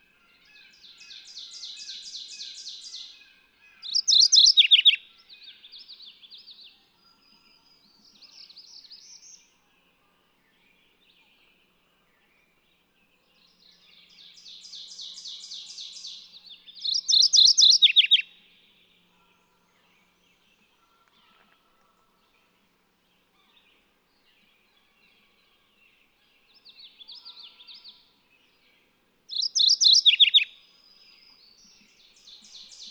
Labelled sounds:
Mourning Warbler (Geothlypis philadelphia)
- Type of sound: song